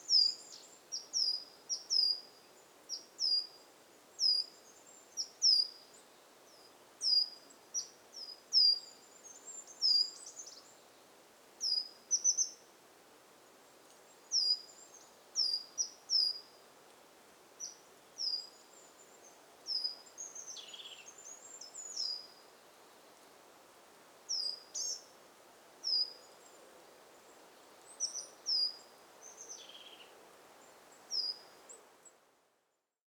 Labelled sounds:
Coal Tit (Periparus ater)
- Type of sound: call